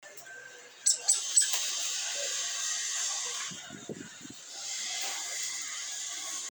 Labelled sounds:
Groove-billed Ani (Crotophaga sulcirostris)
- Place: Los Esteros (near Manta), Manta, Manabí, Ecuador
- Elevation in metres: 20
- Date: 2022-07-22 11:19